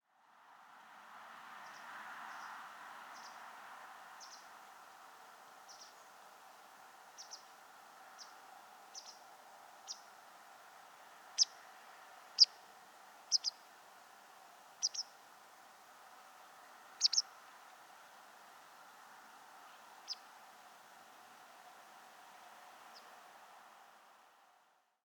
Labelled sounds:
White Wagtail (Motacilla alba)
- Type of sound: nocturnal flight call
- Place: Panazol, Haute-Vienne, Nouvelle-Aquitaine, France
- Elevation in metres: 300
- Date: 2021-03-26 22:25